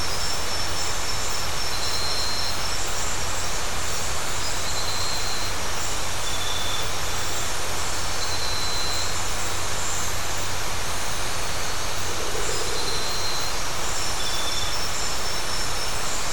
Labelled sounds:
Band-bellied Owl (Pulsatrix melanota)
- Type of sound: song